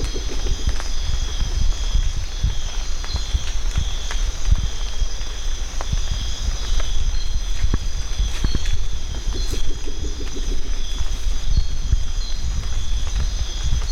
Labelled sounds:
Spectacled Owl (Pulsatrix perspicillata)
- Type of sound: song